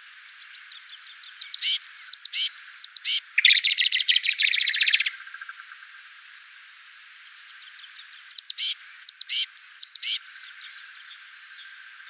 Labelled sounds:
Great Tit (Parus major)
- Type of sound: call